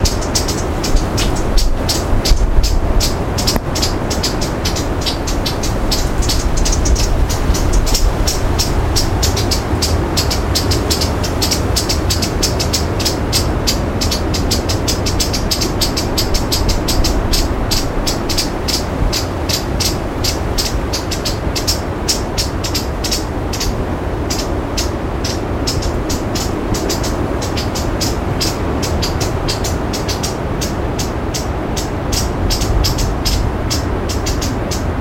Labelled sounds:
Pale Thrush (Turdus pallidus)
- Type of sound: call
- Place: Yehliu IBA, Taiwan
- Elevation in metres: 40
- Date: 2022-12-13 11:01